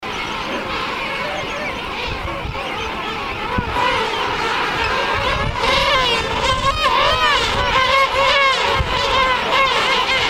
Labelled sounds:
King Penguin (Aptenodytes patagonicus)
- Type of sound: call
- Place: Salisbury Plain, South Georgia, Antarctica
- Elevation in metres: 5
- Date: 2016-03-31 15:30